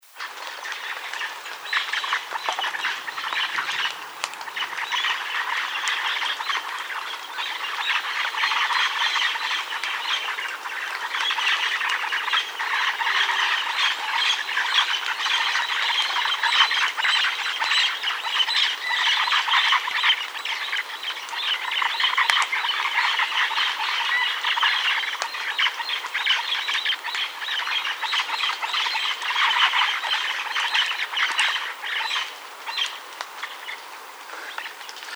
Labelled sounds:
Scaly-headed Parrot (Pionus maximiliani)
- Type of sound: call
- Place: Parque Nacional da Serra do Cipó. Rio Cipó, Brazil
- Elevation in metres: 800
- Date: 1999-12-15 15:30
- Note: gallery forest along Rio Cipó - same flock of about 16 birds as recorded in XC309748, now perched